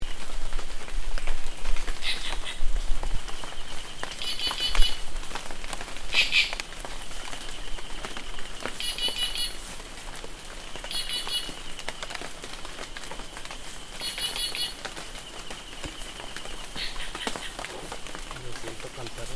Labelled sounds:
Inca Jay (Cyanocorax yncas)
- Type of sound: song
- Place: Heliconia, Antioquia, Colombia
- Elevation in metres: 1900
- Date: 2017-06-28 07:30
- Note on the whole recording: Second cut of the group on XC437279